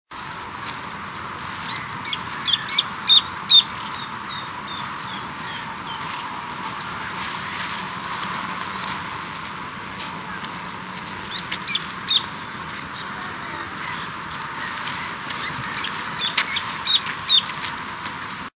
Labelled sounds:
Freckle-breasted Thornbird (Phacellodomus striaticollis)
- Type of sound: song
- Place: Reserva Ecológica Costanera Sur, Buenos Aires, Argentina
- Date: 2005-07-03